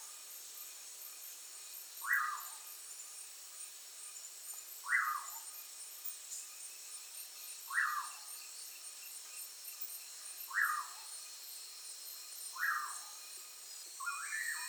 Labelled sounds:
Pauraque (Nyctidromus albicollis)
- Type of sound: song